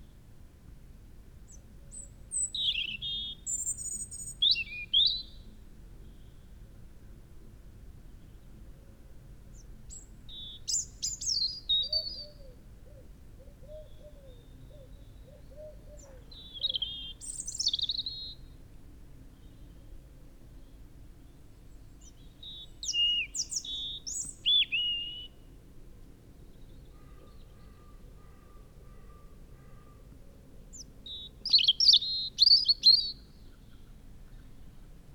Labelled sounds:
European Robin (Erithacus rubecula)
- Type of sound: song